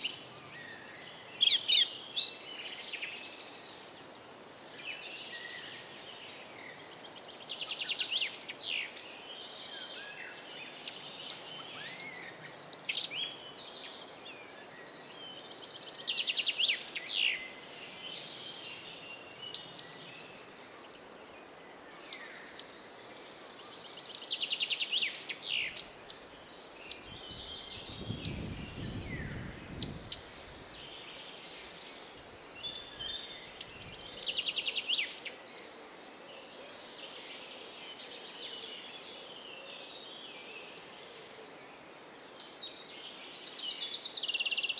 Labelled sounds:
Collared Flycatcher (Ficedula albicollis)
- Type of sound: song